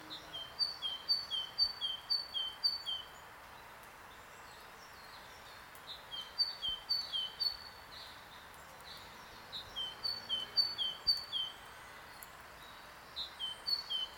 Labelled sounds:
Great Tit (Parus major)
- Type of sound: song
- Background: European Robin (Erithacus rubecula), Rose-ringed Parakeet (Psittacula krameri)
- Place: Parc de les Heures, Barcelona, Catalunya, Spain
- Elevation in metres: 180
- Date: 2017-02-24 15:30
- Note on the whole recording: Recording filtered to reduce background noise. Recording made in a suburban city park